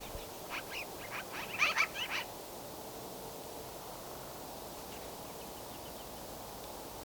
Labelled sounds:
Black-billed Magpie (Pica hudsonia)
- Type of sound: call
- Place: Forest Vale Cementery, Helena, Lewis and Clark County, Montana, United States
- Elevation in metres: 1100
- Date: 2017-03-11 14:41